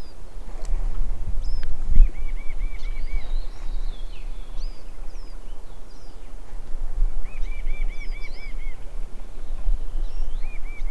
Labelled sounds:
Northern Mountain Cacique (Cacicus leucoramphus)